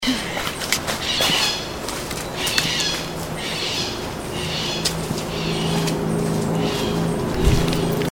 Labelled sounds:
Bronze-winged Parrot (Pionus chalcopterus)
- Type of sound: flight call
- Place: Florencia, Caquetá, Colombia
- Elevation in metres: 1400
- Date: 2020-06-06 08:30